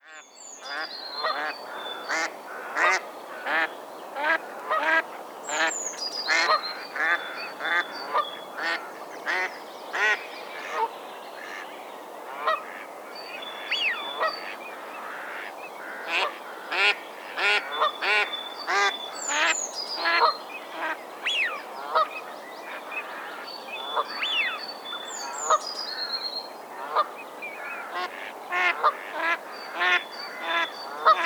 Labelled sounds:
Mallard (Anas platyrhynchos)
- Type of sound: call
- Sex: female
- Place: Viikki-Vanhankaupunginlahti, Helsinki, Uusimaa, Finland
- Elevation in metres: 0
- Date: 2020-05-08 05:00
- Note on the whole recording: Three birds chasing each other. Eurasian Wigeon and Canada Goose also in the foreground